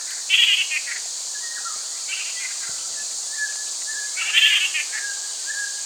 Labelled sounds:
Fischer's Greenbul (Phyllastrephus fischeri)
- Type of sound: call, song
- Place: Amani Mountain Reserve, Tanga, Tanzania
- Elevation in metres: 1100
- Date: 2019-04-06 09:00
- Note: not sure if it is the song or the call